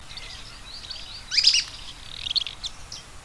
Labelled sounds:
Mouse-colored Tyrannulet (Phaeomyias murina)
- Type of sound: call
- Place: Petrolina area, Pernambuco, Brazil
- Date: 2004-01-27 06:00
- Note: ID certainty 100%. (Archiv. tape 302 side B track 3 seq. A)